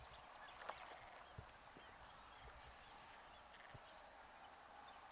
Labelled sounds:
Common Kingfisher (Alcedo atthis)
- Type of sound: call
- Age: adult
- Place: Saintes-Maries-de-la-Mer, Bouches-du-Rhône, Provence-Alpes-Côte d'Azur, France
- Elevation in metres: 0
- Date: 2020-10-18 20:08